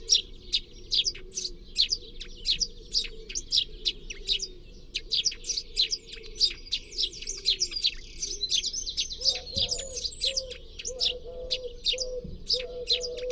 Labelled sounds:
Eurasian Tree Sparrow (Passer montanus)
- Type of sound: call